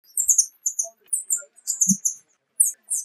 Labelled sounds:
Green-headed Tanager (Tangara seledon)
- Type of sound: song
- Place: Foz do Iguaçu, Foz do Iguaçu, Paraná, Brazil
- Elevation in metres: 180
- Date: 2017-09-21 16:57